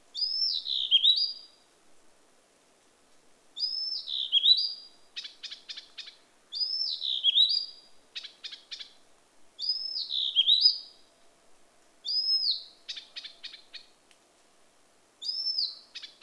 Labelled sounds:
Blyth's Reed Warbler (Acrocephalus dumetorum)